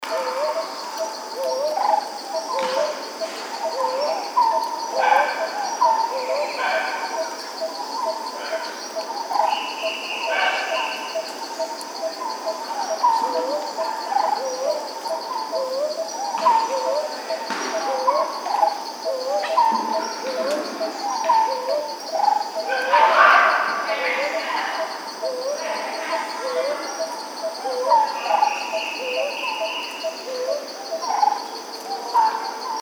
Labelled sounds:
Brown Hawk-Owl (Ninox scutulata)
- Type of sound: song
- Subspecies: burmanica
- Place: Ta Phrom, Siem Reap, Cambodia
- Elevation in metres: 40
- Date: 2013-03-09 14:30
- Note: Calling in response to playback, during the heat of the day. Several birds present in an area of tall trees